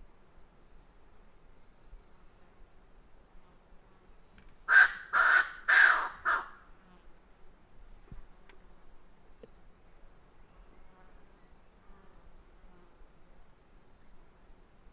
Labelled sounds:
Koklass Pheasant (Pucrasia macrolopha)
- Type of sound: song